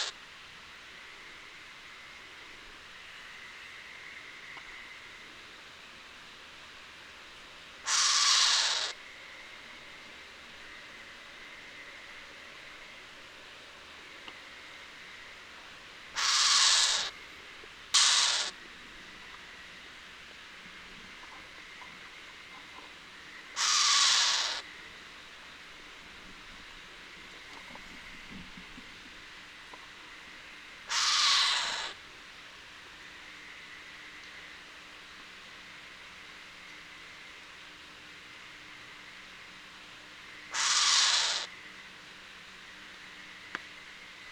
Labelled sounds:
Eastern Screech Owl (Megascops asio)
- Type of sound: call